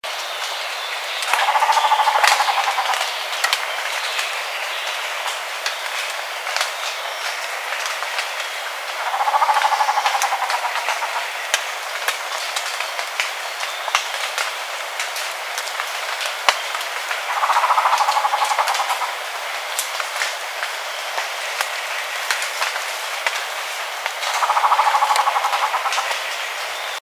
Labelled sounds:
Grey Peacock-Pheasant (Polyplectron bicalcaratum)
- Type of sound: song
- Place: Cuc Phuong, Vietnam
- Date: 2009-03-24